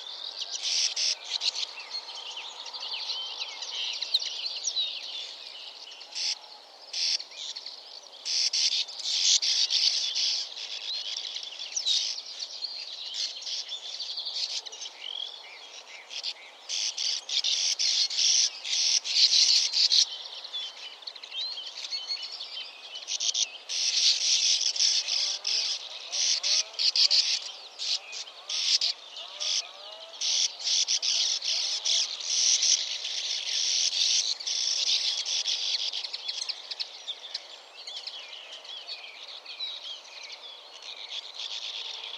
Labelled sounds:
Sand Martin (Riparia riparia)